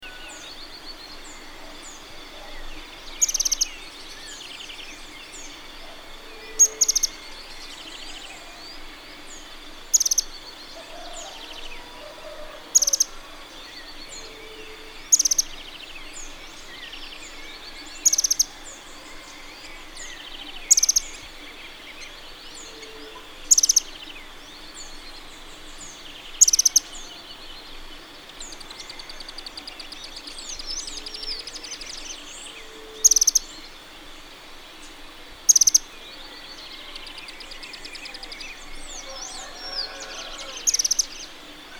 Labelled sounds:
White-crested Tyrannulet (Serpophaga subcristata)
- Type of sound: canto
- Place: Trilha do Portal do Céu, Patrimonio da Penha-ES, Espírito Santo, Brazil
- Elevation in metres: 850
- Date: 2016-09-30 06:05
- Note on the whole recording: remarks:2 indivíduos visualizados; habitat:Mata Atlântica; recorder:Sony PCM-M10; microphone:Sennheiser ME-066; volume setting:5.; weather:Nublado